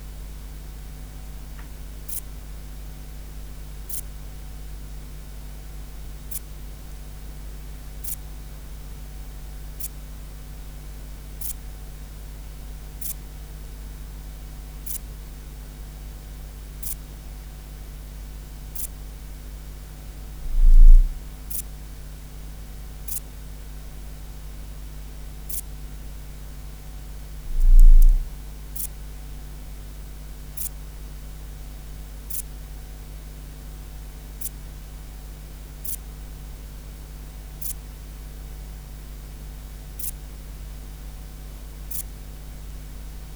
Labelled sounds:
Maquis Bush-cricket (Rhacocleis silvestrii)
- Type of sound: calling song